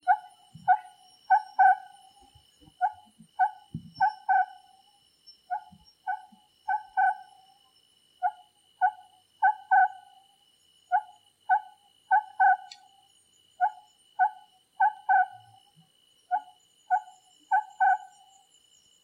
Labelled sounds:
Oriental Scops Owl (Otus sunia)
- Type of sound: song
- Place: Veal Krous, Cambodia
- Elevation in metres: 110
- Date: 2015-03-08 20:00